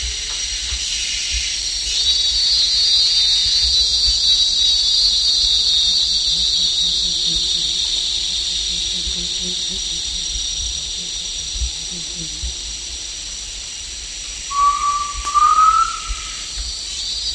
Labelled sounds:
Bornean Peacock-Pheasant (Polyplectron schleiermacheri)
- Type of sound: song